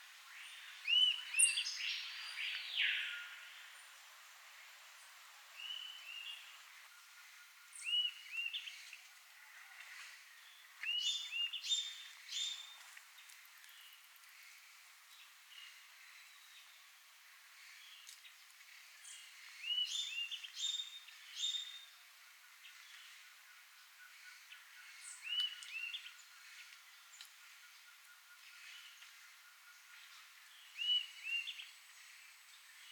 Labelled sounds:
Yungas Tyrannulet (Phyllomyias weedeni)